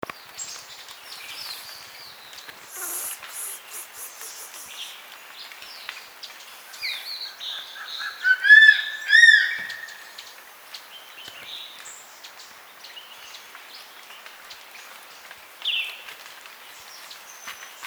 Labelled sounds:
Crested Serpent Eagle (Spilornis cheela)
- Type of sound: call
- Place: Dhikala Forest Rest House, Jim Corbett National Park, Uttaranchal, India
- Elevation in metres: 380
- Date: 2018-01-25 17:00